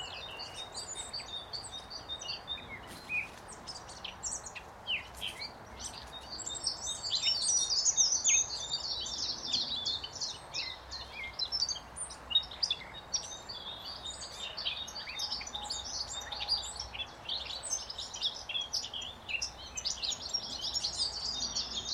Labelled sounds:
Eurasian Blackcap (Sylvia atricapilla)
- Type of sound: song